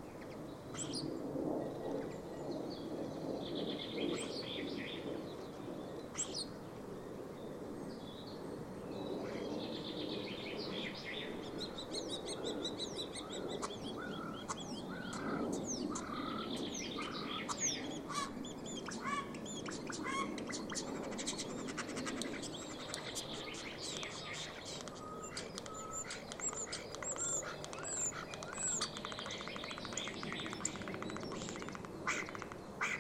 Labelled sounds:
Common Starling (Sturnus vulgaris)
- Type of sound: song